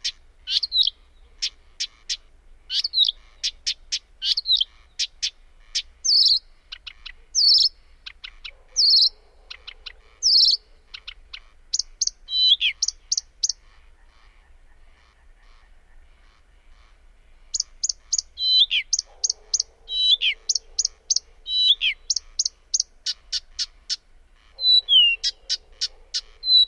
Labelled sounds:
Blyth's Reed Warbler (Acrocephalus dumetorum)
- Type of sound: song